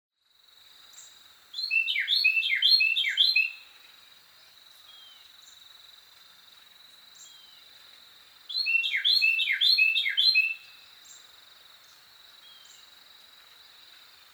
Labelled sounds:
Carolina Wren (Thryothorus ludovicianus)
- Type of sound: song
- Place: River Lakes Conservation Area near Viera, Brevard Co, Florida, United States
- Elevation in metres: 0
- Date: 2014-03-02 08:23